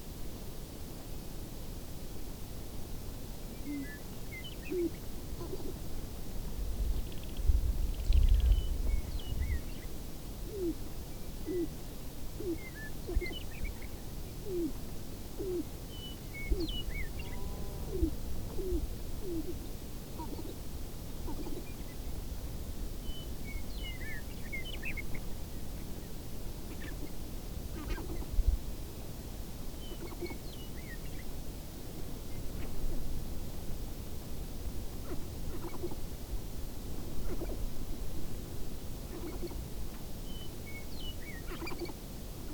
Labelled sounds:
Sharp-tailed Grouse (Tympanuchus phasianellus)